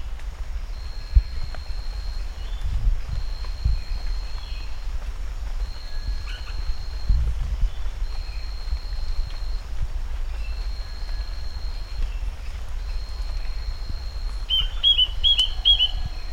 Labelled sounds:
Willis's Antbird (Cercomacroides laeta)
- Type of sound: song